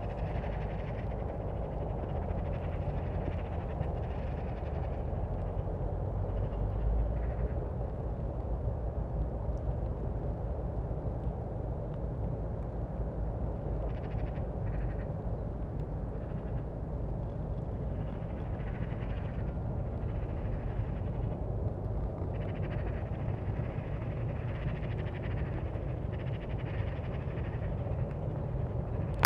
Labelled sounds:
Eurasian Magpie (Pica pica)
- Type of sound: call
- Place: Mykolaiv, Mykolaivs'kyi district, L'vivs'ka oblast, Ukraine
- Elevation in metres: 280
- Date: 2023-01-14 11:30